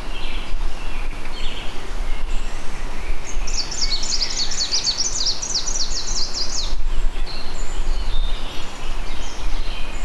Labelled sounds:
Greenish Warbler (Phylloscopus trochiloides)